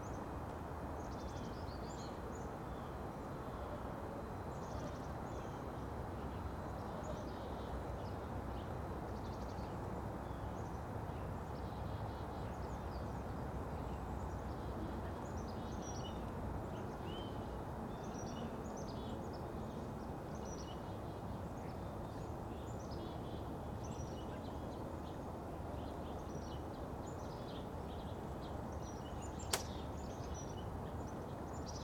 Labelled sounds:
Black-capped Chickadee (Poecile atricapillus)